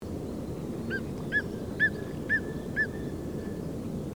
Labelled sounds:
Greater Spotted Eagle (Clanga clanga)
- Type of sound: call
- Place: Khawr Rawi, Oman
- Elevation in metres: 30
- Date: 2018-11-14 17:30